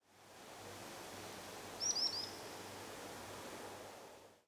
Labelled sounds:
Common Sandpiper (Actitis hypoleucos)
- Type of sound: nocturnal flight call
- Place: Baix Ebre (near L'Ametlla de Mar), Tarragona, Catalunya, Spain
- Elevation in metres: 20
- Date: 2023-06-23 01:18